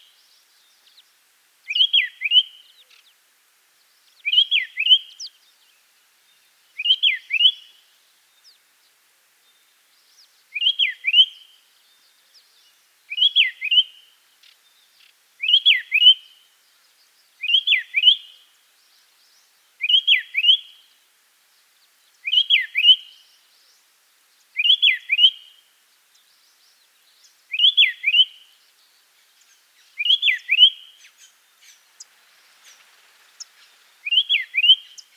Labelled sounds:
White-browed Scrub Robin (Cercotrichas leucophrys)
- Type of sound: call